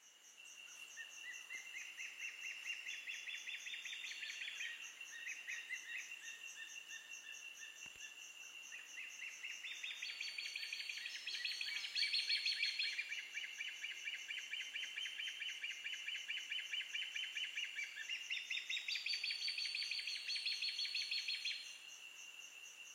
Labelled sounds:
African Pied Hornbill (Lophoceros fasciatus)
- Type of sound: song
- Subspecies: semifasciatus
- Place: Parc National de la Forêt du Banco, Abidjan, Ivory Coast
- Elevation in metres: 30
- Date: 2015-08-01 10:30